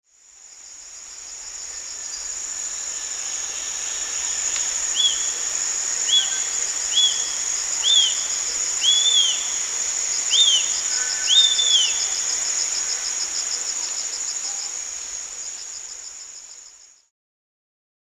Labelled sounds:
Wallace's Hawk-Eagle (Nisaetus nanus)
- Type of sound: song
- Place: Danum Valley, Sabah, Borneo, Malaysia
- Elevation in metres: 240